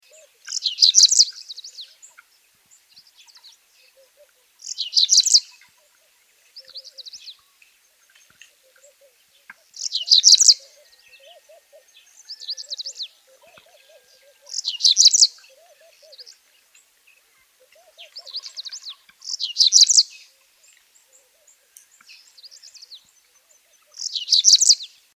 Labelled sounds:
Cinnamon-breasted Bunting (Emberiza tahapisi)
- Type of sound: song
- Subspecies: septemstriata
- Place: Jemma Valley, Amhara, Ethiopia
- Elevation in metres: 1500
- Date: 2015-12-07